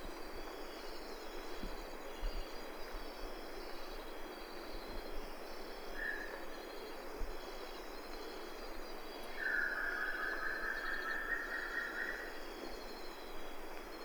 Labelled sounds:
Brown Tinamou (Crypturellus obsoletus)
- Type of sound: song